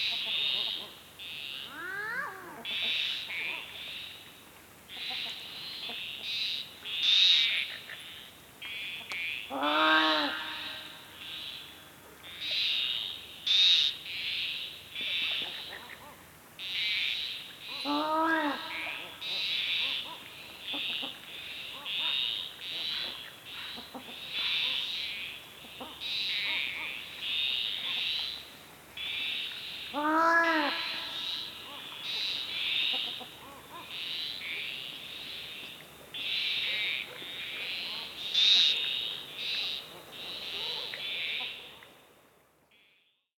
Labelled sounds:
Maned Duck (Chenonetta jubata)